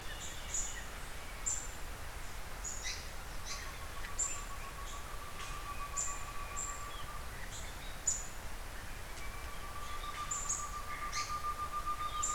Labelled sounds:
Cryptic Antthrush (Chamaeza meruloides)
- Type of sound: song
- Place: Itatiaia National Park, Rio de Janeiro, Brazil
- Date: 2004-07-29 08:00
- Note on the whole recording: ID certainty 100%. (Archiv. tape 326 side A track 22 seq. B)